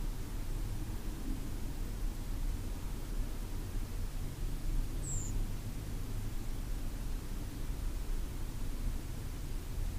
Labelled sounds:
Redwing (Turdus iliacus)
- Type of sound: nocturnal flight call
- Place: Nieuwvliet, Sluis, Zeeland, Netherlands
- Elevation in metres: 0
- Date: 2021-10-23 23:06